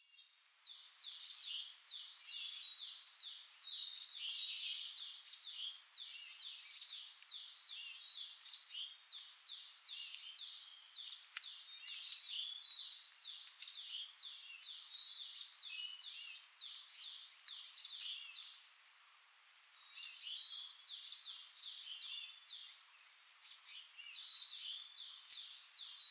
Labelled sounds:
Black-naped Monarch (Hypothymis azurea)
- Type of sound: call
- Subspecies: styani
- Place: Nam Kat Yorla Pa (waterfall road), Oudomxay, Laos
- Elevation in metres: 800
- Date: 2020-06-15 07:45
- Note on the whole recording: One or two birds calling persistently